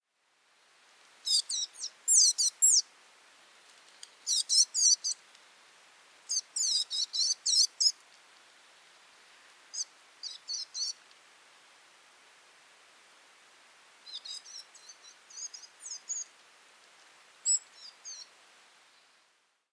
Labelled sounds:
Coal Tit (Periparus ater)
- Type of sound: call
- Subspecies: ater
- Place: Aiaste, Kanepi Parish, Põlva maakond, Estonia
- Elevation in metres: 190
- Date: 2021-11-14 12:00